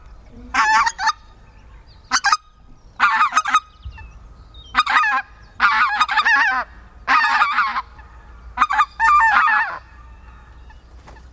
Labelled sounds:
Greater White-fronted Goose (Anser albifrons)
- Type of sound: call
- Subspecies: flavirostris
- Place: Porth Hellick Pool, St Mary's, Isles of Scilly, England, United Kingdom
- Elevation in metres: 2
- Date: 2013-04-06 13:58
- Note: Same 6 (2nd cal-y spring) as in XC124009, XC123892, XC123891, XC123890 & XC118578. They were very vocal today: in this recording, all 6 were bathing in close proximety to one of the bird hides. Recording unedited